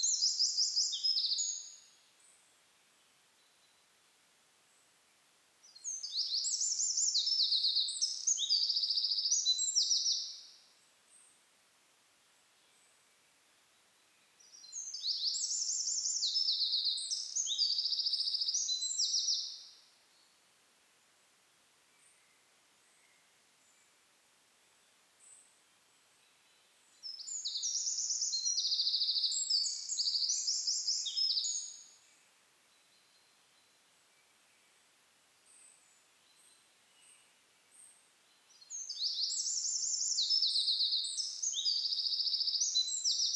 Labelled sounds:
Eurasian Wren (Troglodytes troglodytes)
- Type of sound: song